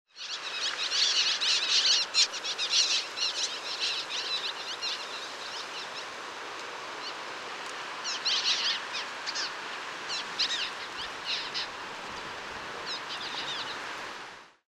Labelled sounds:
Fawn-breasted Waxbill (Estrilda paludicola)
- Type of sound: call
- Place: Mutinondo Wilderness area, Northern Province, Zambia
- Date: 2016-09-14 09:00